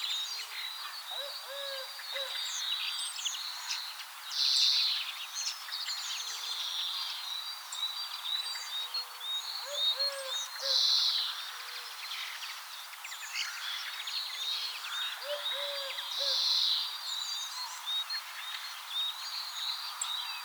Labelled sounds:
European Greenfinch (Chloris chloris)
- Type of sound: call